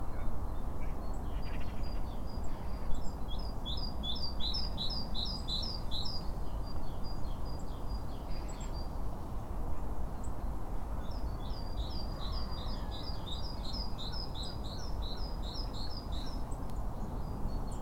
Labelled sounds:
Great Tit (Parus major)
- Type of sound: song
- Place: Great Britain (near Swallownest), South Yorkshire, England, United Kingdom
- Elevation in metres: 40
- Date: 2021-01-17 09:00